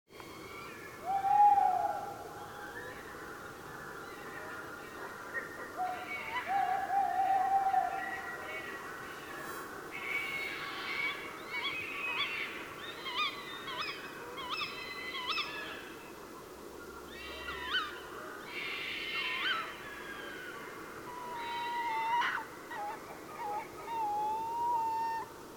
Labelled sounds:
Tawny Owl (Strix aluco)
- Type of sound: call, song
- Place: Ryholm, Västergötland, Sweden
- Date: 2010-04-16 21:37